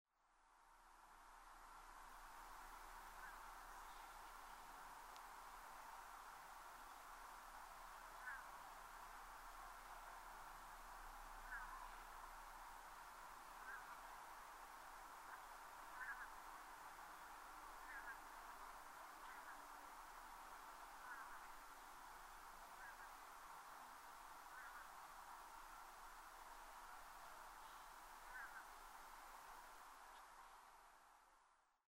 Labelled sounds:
Tundra Bean Goose (Anser serrirostris)
- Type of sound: flight call
- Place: Eemnes, Eemnes, Utrecht, Netherlands
- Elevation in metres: 0
- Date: 2019-10-05 21:23
- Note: Nocmig recording, Bird seen: no Playback: no Recorded in small village near pastureland, Bandpass filtered